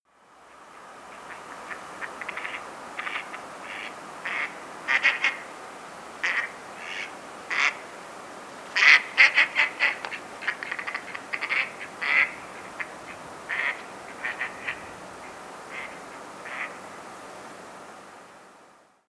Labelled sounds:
Mallard (Anas platyrhynchos)
- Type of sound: nocturnal flight call
- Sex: female, male
- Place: Hoboken, Antwerpen, Vlaanderen, Belgium
- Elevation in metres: 10
- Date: 2020-04-15 23:30